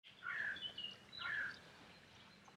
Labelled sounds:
Hooded Crow (Corvus cornix)
- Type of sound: song
- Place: Ascona, Locarno, Ticino, Switzerland
- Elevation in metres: 190
- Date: 2017-05-31 10:30